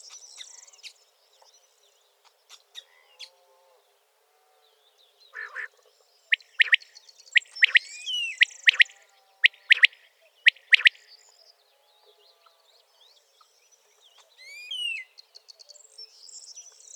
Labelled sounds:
Common Quail (Coturnix coturnix)
- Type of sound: song